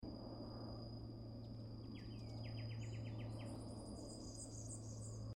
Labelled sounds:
White-winged Becard (Pachyramphus polychopterus)
- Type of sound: song
- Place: Joanópolis, São Paulo, Brazil
- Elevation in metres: 850
- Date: 2014-11-05 17:30